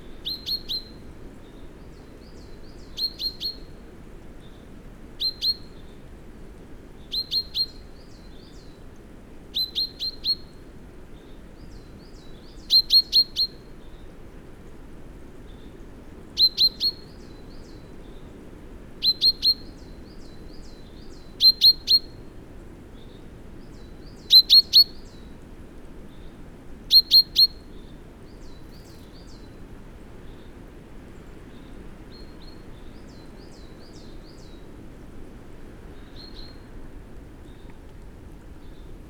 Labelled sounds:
Common Chaffinch (Fringilla coelebs)
- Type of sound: call